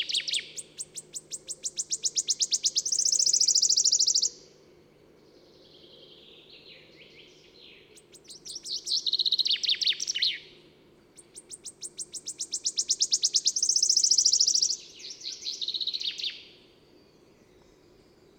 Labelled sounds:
Wood Warbler (Phylloscopus sibilatrix)
- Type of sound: song